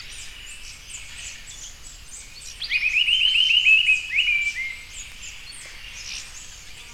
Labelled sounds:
Bright-rumped Attila (Attila spadiceus)